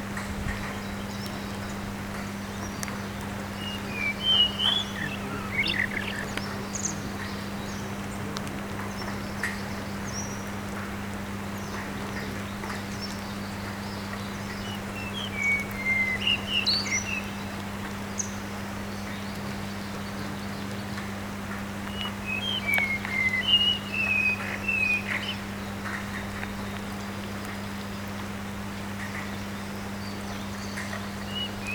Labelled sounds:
White-throated Rock Thrush (Monticola gularis)
- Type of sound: song